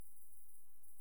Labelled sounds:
Speckled Bush-cricket (Leptophyes punctatissima)
- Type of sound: calling song
- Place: Vaals, Vijlen, Groenenweg, Netherlands
- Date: 2017-09-01 22:00